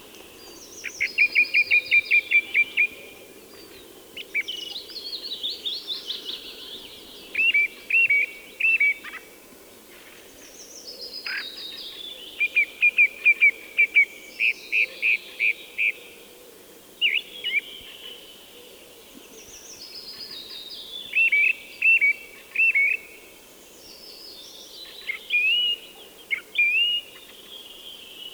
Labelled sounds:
Song Thrush (Turdus philomelos)
- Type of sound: song